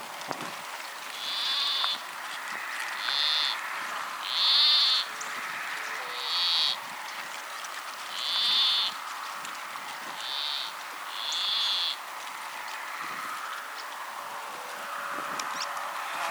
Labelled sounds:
Peruvian Plantcutter (Phytotoma raimondii)
- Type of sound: song?